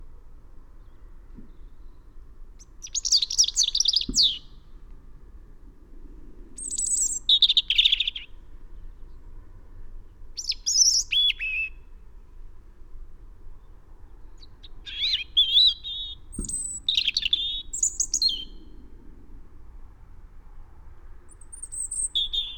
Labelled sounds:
European Robin (Erithacus rubecula)
- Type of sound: song
- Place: Ryedale District (near West Lutton), North Yorkshire, England, United Kingdom
- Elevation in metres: 100
- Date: 2011-02-16 17:11